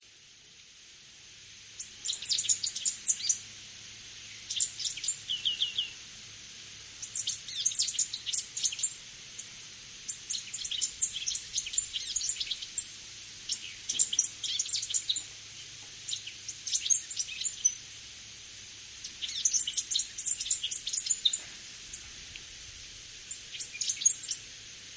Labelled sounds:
Green-chinned Euphonia (Euphonia chalybea)
- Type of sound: song
- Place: Brazil Salseiro, Vidal Ramos, Santa Catarina, Brazil
- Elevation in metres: 450
- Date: 2011-09-05